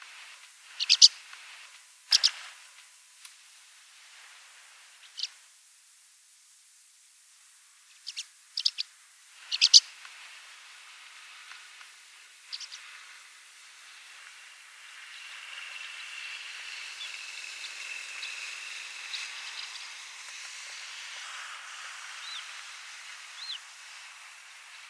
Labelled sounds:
Greater Short-toed Lark (Calandrella brachydactyla)
- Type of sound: call, flight call
- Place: Hyères, Var, Provence-Alpes-Côte d'Azur, France
- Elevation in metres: 0
- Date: 2017-04-27 18:30